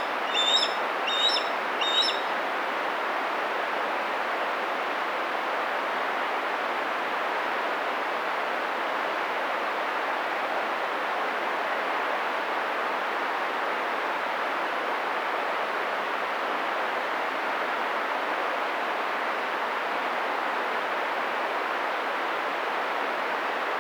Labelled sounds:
Harris's Hawk (Parabuteo unicinctus)